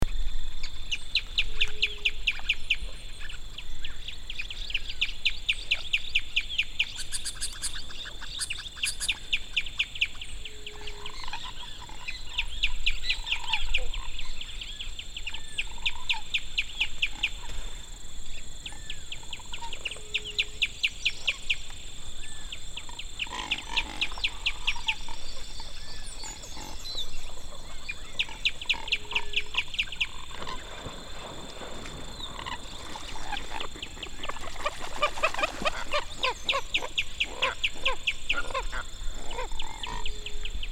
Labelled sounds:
Band-tailed Hornero (Furnarius figulus)
- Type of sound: call
- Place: Reserva Ecológica de Guapi Açu (REGUA), RJ, Brazil
- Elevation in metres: 30
- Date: 2014-08-15 06:43
- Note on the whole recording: Calls from birds nestled in reedy vegetation, off Yellow Trail near meter marker 700